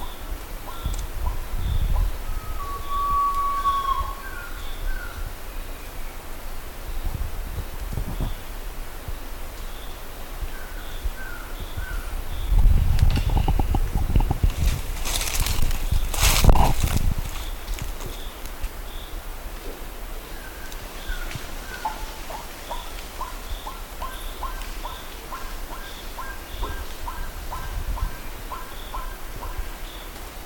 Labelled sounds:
Cauca Guan (Penelope perspicax)